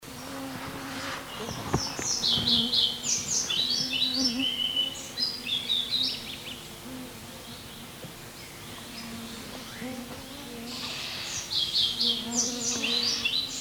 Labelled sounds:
European Pied Flycatcher (Ficedula hypoleuca)
- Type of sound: song
- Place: Hallands Väderö, Sweden
- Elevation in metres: 5
- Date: 2010-05-28 10:00